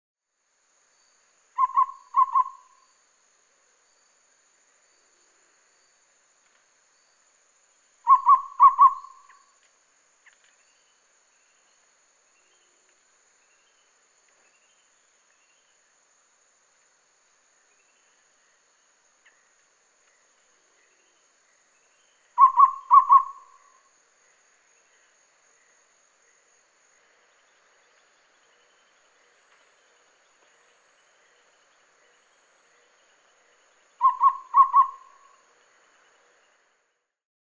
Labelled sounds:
Chestnut-rumped Babbler (Stachyris maculata)